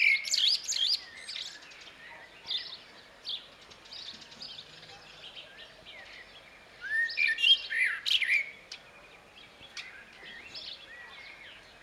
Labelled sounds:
Common Blackbird (Turdus merula)
- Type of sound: song